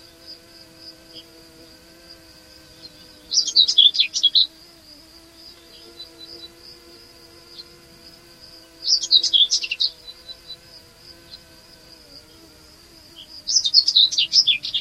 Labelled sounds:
Common Whitethroat (Curruca communis)
- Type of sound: song